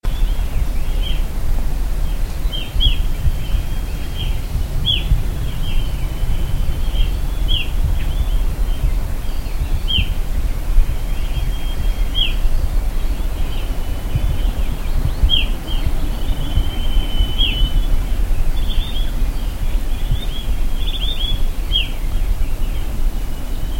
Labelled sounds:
Bianchi's Warbler (Phylloscopus valentini)
- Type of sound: call
- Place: Hunan province Ba Da Gong Shan, China
- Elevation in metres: 1700
- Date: 2010-06-04